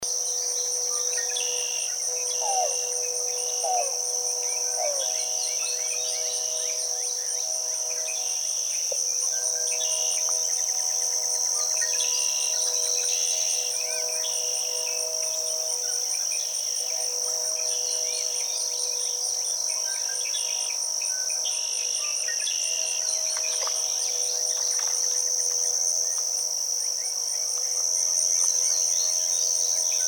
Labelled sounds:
Yellow-billed Cuckoo (Coccyzus americanus)
- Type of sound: call, song
- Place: Richfield River Silt area, East Baton Rouge Parish, LA, United States
- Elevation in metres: 30
- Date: 2012-05-27 8:25
- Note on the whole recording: Natural vocalizations from two birds (different from XC102205) from about 7m up in Salix in riparian habitat along Mississippi River. Unseen at time of recording, but on-mic bird flew at end after giving call. I was pleased to document a train horn in the background, too